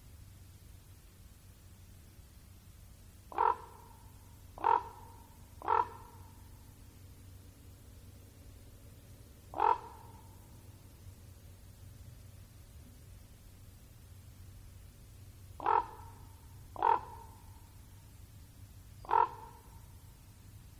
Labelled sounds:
Northern Raven (Corvus corax)
- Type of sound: call